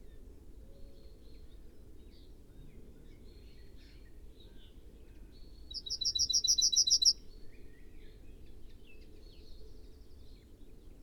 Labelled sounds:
Yellowhammer (Emberiza citrinella)
- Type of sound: song